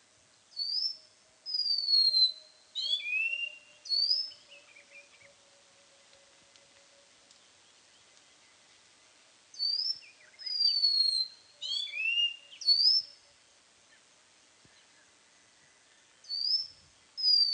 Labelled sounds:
Boulder Chat (Pinarornis plumosus)